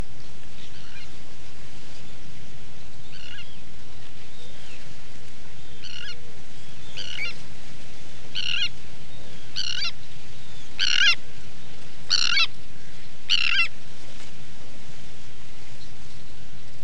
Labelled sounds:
Sandwich Tern (Thalasseus sandvicensis)
- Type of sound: nocturnal flight call
- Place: Carne, Wexford, County Wexford, Ireland
- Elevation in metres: 0
- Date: 2022-07-14 02:00